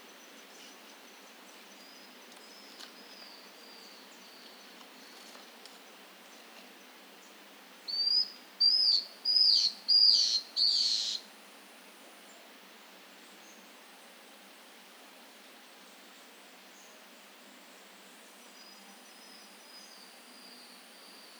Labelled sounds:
Scaled Antbird (Drymophila squamata)